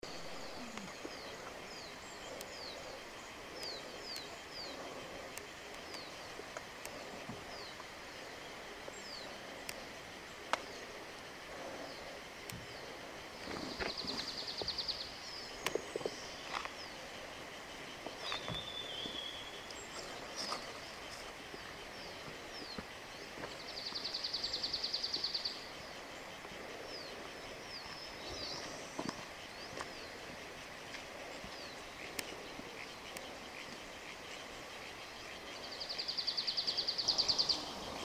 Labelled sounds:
Sikkim Treecreeper (Certhia discolor)
- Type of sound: call
- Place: Mandala Road, India
- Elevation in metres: 550
- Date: 2018-05-06 09:30
- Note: Responded well to the tape